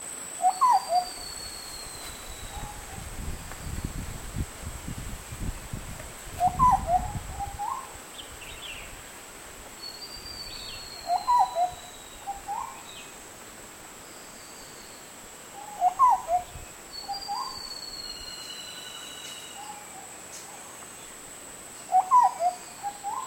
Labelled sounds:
Large Scimitar Babbler (Erythrogenys hypoleucos)
- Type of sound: call
- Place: Bazarghat F.V., Karimganj, Assam, India
- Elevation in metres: 50
- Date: 2016-06-05 07:30
- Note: Heard in undergrowth along a forest track. ID confirmed by Marc Anderson